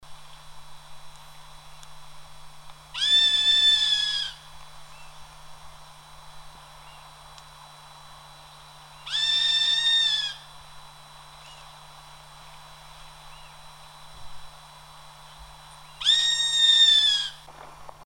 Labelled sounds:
White-throated Hawk (Buteo albigula)
- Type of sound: call
- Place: near Bariloche, Argentina
- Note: taken off a video. probably a female